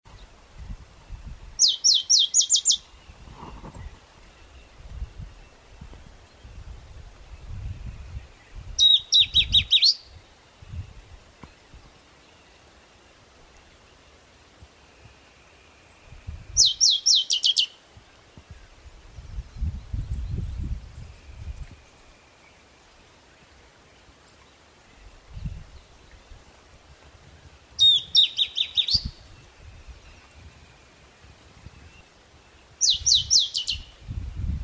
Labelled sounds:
Yellow-breasted Brushfinch (Atlapetes latinuchus)
- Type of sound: song
- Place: Bosque Protector Cooperativa Jima, Gualaquiza, Morona Santiago, Ecuador
- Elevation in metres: 3000
- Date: 2013-04-16 06:30